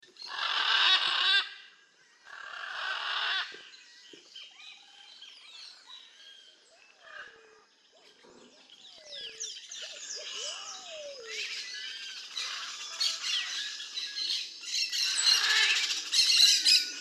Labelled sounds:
Blue-and-yellow Macaw (Ara ararauna)
- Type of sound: call
- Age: adult
- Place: Barba Azul Nature Reserve, Beni, Bolivia
- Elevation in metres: 150
- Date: 2021-11-12 05:54
- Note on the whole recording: calling in a fruiting mango tree; interval shortened at 1:56, groups of 1-3 feeding in fruiting trees and moving around; shortened at 8:10, two in flight (good); interval shortened at 8:40 for 3, 2, and 3 in flight